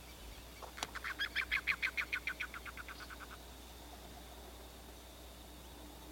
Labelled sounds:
Chotoy Spinetail (Schoeniophylax phryganophilus)
- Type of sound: song
- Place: Lajeado, Lajeado, Rio Grande do Sul, Brazil
- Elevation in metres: 60
- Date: 2014-05-03 07:00